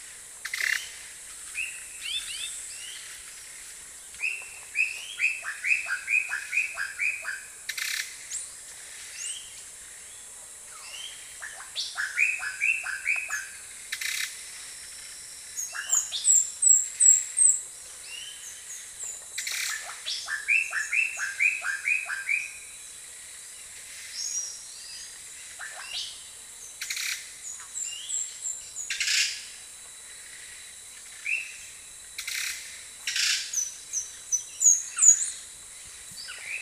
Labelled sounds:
Speckled Spinetail (Cranioleuca gutturata)
- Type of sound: song